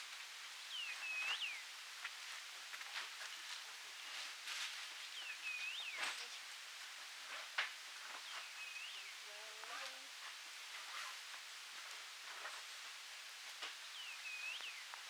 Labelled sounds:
Black-faced Laughingthrush (Trochalopteron affine)
- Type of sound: song
- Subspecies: muliense
- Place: Xuebaoding National Nature Reserve, China
- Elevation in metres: 3300
- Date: 2021-05-17 09:20